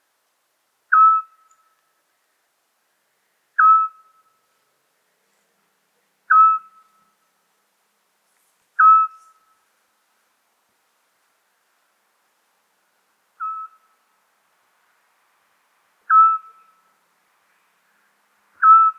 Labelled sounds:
Eurasian Scops Owl (Otus scops)
- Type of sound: song